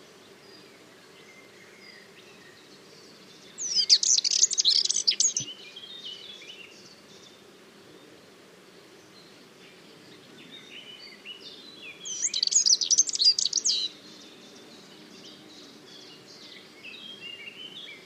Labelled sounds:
Moltoni's Warbler (Curruca subalpina)
- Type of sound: song